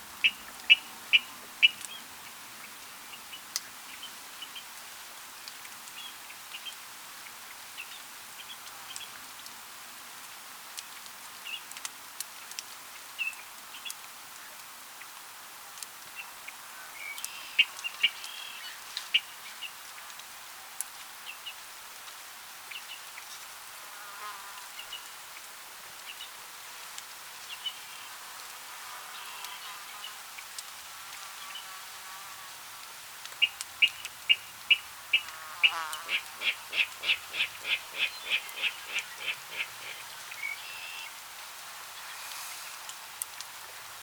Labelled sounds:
Virginia Rail (Rallus limicola)
- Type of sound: song